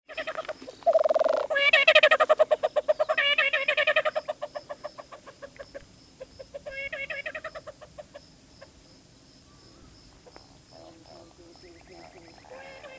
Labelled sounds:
Lesser Nighthawk (Chordeiles acutipennis)
- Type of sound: call, flight call
- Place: Proctor Valley Rd, San Diego County, California, United States
- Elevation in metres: 170
- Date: 2020-06-30 05:13
- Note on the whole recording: it flew by at close range, some growling by another Lesser Nighthawk heard also